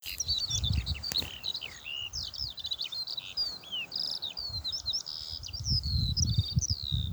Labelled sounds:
Eurasian Skylark (Alauda arvensis)
- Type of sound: song
- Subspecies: arvensis
- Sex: male
- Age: adult
- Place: Scarborough District (near Scarborough), North Yorkshire, England, United Kingdom
- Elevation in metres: 30
- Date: 2023-06-17 14:26